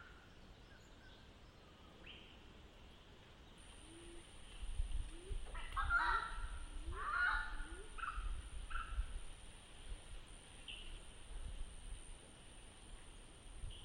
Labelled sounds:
Orange-footed Scrubfowl (Megapodius reinwardt)
- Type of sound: call